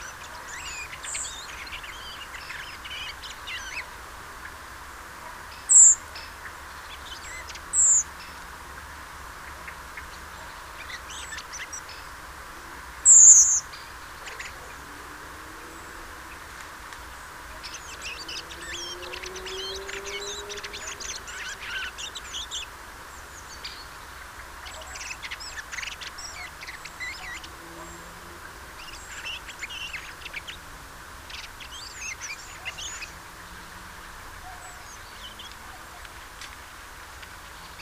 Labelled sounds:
Redwing (Turdus iliacus)
- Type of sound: subsong